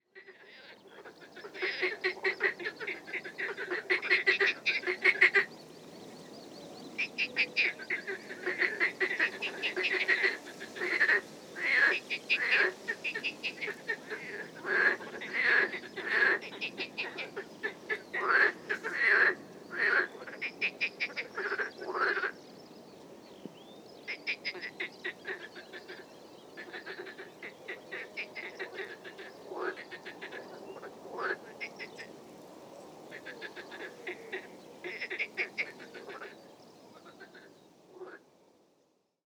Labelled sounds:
Balkan frog (Pelophylax kurtmuelleri)
- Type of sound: advertisement call
- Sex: male
- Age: adult
- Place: Daviaud - Lim023 - Fauquerie, France
- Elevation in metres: 0
- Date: 2023-04-20 09:35